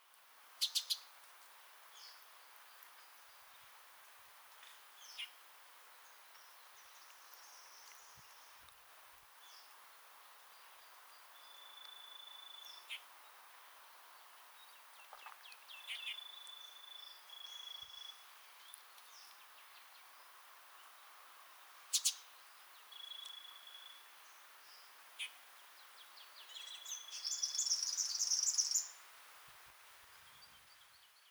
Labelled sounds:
Eastern Double-collared Sunbird (Cinnyris mediocris)
- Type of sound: call, song
- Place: Kijabe (forest remnant), Kenya
- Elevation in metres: 2600
- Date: 2018-09-09 15:00